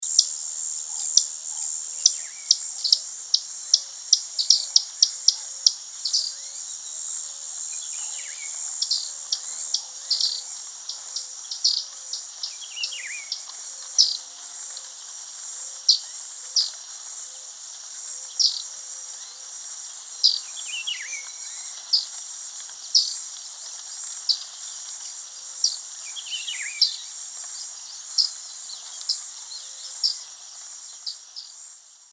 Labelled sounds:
Common Tody-Flycatcher (Todirostrum cinereum)
- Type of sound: call, song
- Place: Altos, Piaui, Brazil
- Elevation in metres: 220
- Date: 1998-03-06 08:20